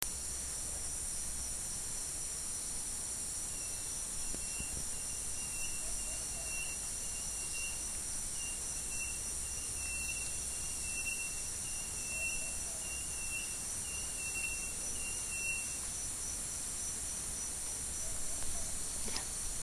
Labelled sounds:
Speckled Mourner (Laniocera rufescens)
- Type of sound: Song
- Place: Cerro de la Paz, nr. Serrania de los Yariguies, mun. Zapatoca Santande, Colombia
- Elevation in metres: 1000
- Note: Former mystery 814